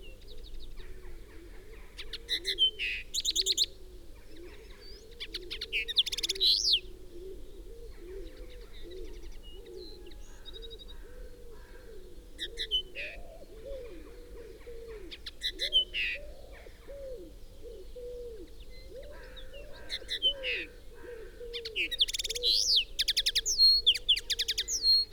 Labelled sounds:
Common Linnet (Linaria cannabina)
- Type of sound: song